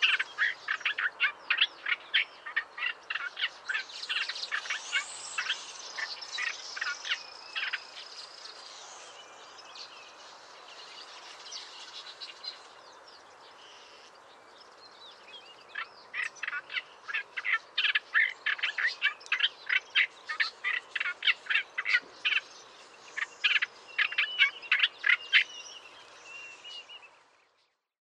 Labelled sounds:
Eurasian Reed Warbler (Acrocephalus scirpaceus)
- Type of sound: song